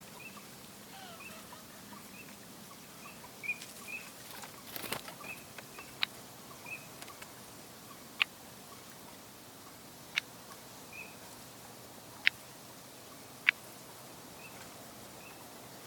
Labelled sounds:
Bluethroat (Luscinia svecica)
- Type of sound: call
- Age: adult
- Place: Paraje Natural Brazo del Este del Guadalquivir, Spain
- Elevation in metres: 0
- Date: 2020-12-10
- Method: in the hand
- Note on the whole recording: Una pequeña charca rodeada de un denso cinturón de juncos y tarajes